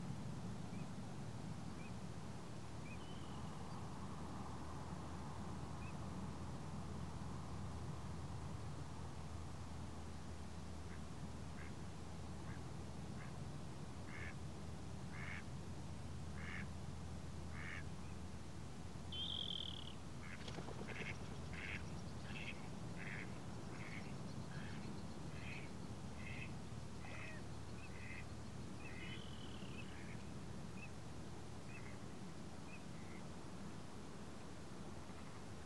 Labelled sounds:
Water Rail (Rallus aquaticus)
- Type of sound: nocturnal flight call
- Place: Barleycove, County Cork, Ireland
- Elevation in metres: 0
- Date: 2022-03-29 02:00